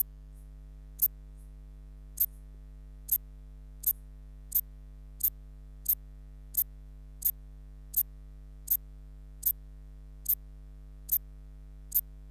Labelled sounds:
Uvarov's Marbled Bush-cricket (Eupholidoptera uvarovi)
- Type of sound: calling song
- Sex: male
- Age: adult
- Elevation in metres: 900
- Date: 2005-06-15 23:00
- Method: studio recording
- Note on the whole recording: original filename: EUUV0518.wav